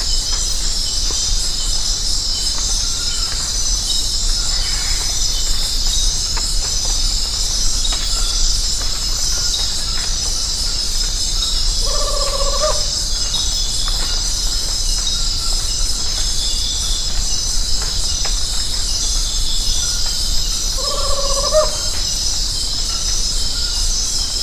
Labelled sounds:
Tropical Screech Owl (Megascops choliba)
- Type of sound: song